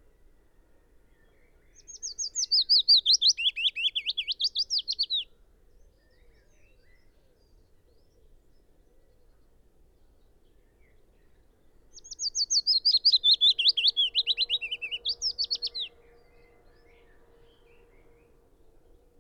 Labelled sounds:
Willow Warbler (Phylloscopus trochilus)
- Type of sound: song